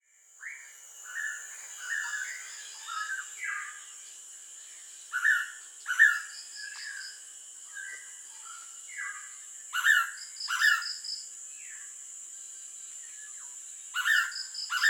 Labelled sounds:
Blue-winged Pitta (Pitta moluccensis)
- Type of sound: song
- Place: Singapore Kranji Marshes, Singapore
- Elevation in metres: 0
- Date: 2024-04-26 08:30